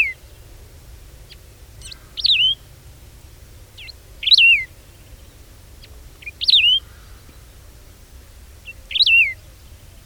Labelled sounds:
Wedge-tailed Grass Finch (Emberizoides herbicola)
- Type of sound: song